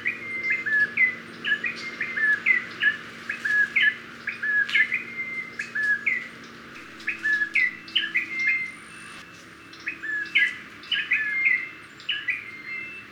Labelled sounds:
Rufous-tailed Tailorbird (Orthotomus sericeus)
- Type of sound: song